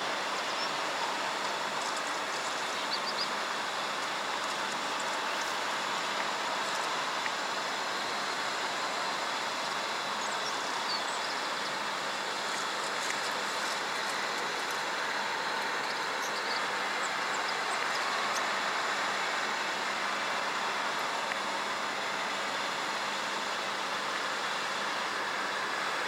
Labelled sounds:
Black Redstart (Phoenicurus ochruros)
- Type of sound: subsong